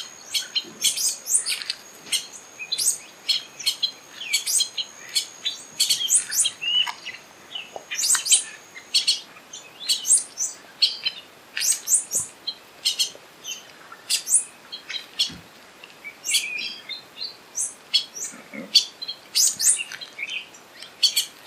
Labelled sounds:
White-lined Tanager (Tachyphonus rufus)